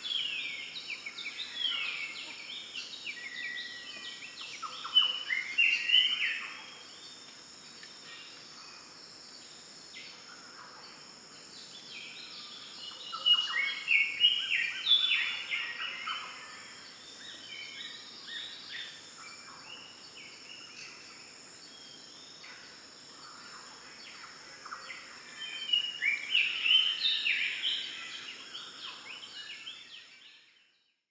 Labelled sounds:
Grey Whistler (Pachycephala simplex)
- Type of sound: song